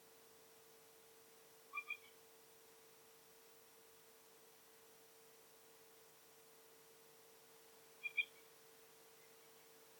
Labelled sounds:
Common Moorhen (Gallinula chloropus)
- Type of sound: nocturnal flight call
- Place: Berlin, Berlin, Germany
- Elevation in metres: 50
- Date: 2021-04-06 03:00
- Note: Most likely Common Moorhen or Eurasian Coot. I would appreciate feedback. High-pass filter at 500Hz with 12dB, Noise reduction